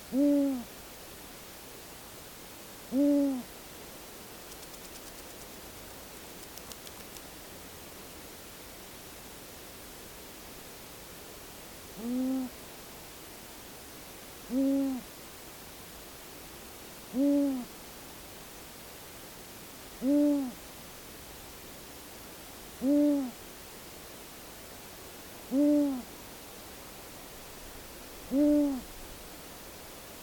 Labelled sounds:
Long-eared Owl (Asio otus)